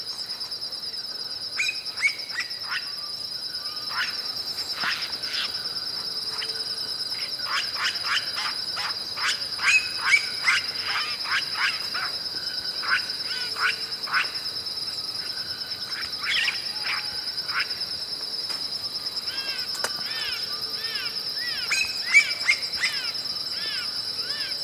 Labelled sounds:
Pale-crested Woodpecker (Celeus lugubris)
- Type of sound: call
- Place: Mbaraca, Tacuatí, San Pedro, Paraguay
- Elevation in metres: 150
- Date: 2014-09-14 07:30